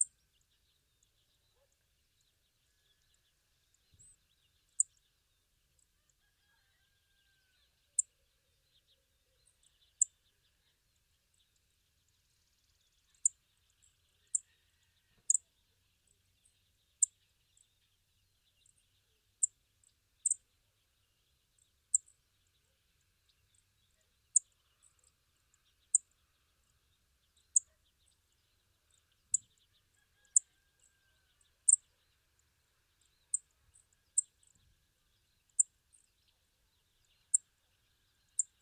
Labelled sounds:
Grasshopper Sparrow (Ammodramus savannarum)
- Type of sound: call